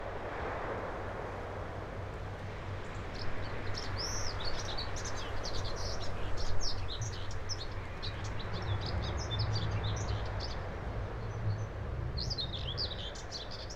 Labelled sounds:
Common Whitethroat (Curruca communis)
- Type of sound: mimicry/imitation, song
- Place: Courtown, Wexford, County Wexford, Ireland
- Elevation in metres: 10
- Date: 2022-05-25 08:30